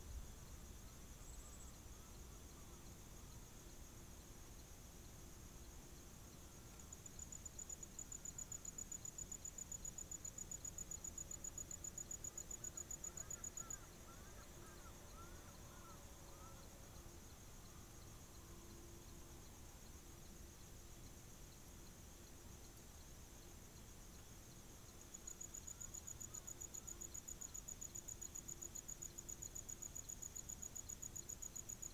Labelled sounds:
Giant Snipe (Gallinago undulata)